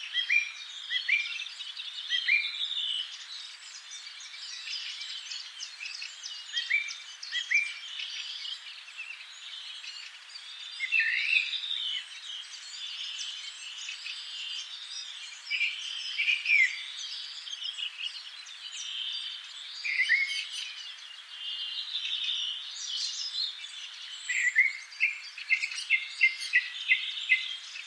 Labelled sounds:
Song Thrush (Turdus philomelos)
- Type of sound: song